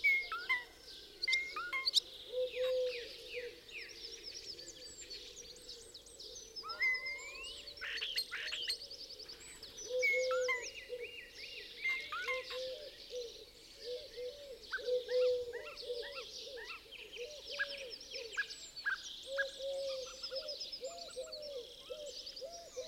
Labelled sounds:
Common Starling (Sturnus vulgaris)
- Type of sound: call